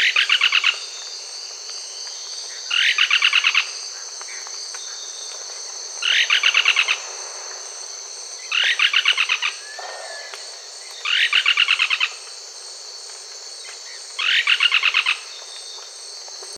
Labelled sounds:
Para Foliage-gleaner (Automolus paraensis)